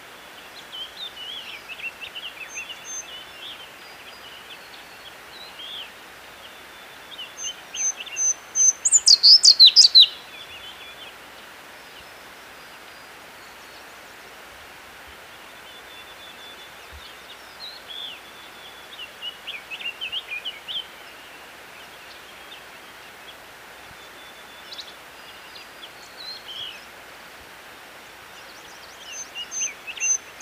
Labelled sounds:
Indian Blue Robin (Larvivora brunnea)
- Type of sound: song